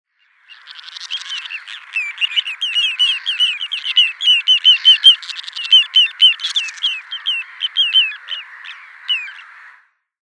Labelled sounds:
Little Ringed Plover (Charadrius dubius)
- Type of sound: song
- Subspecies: curonicus
- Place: Gmina Łęczyca (near Łęczyca), łęczycki, województwo łódzkie, Poland
- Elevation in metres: 100
- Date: 2019-06-10 16:00